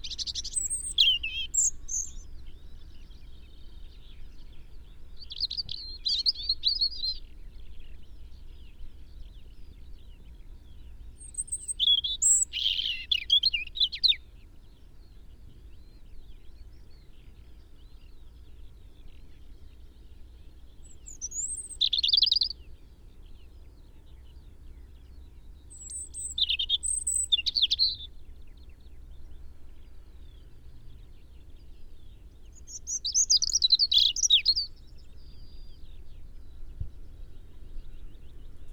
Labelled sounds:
European Robin (Erithacus rubecula)
- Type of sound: song